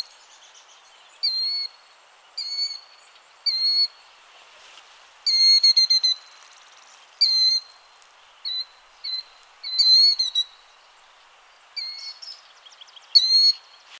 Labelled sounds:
Killdeer (Charadrius vociferus)
- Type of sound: call